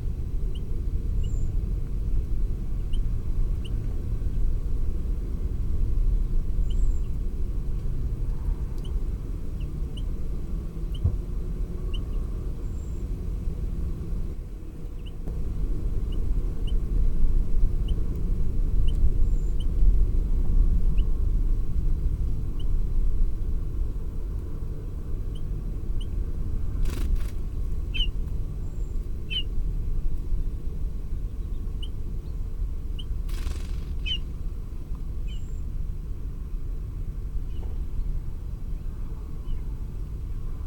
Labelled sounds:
Eurasian Bullfinch (Pyrrhula pyrrhula)
- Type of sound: call